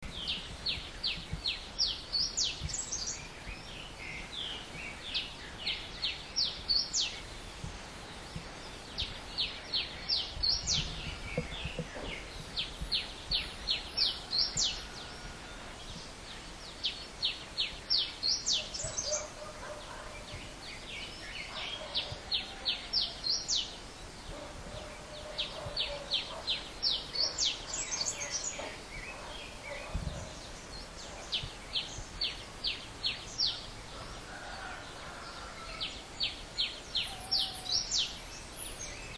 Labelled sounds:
Bronzy Sunbird (Nectarinia kilimensis)
- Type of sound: song
- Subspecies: kilimensis
- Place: Kericho, Kenya
- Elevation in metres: 2200
- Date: 2011-01-21 05:30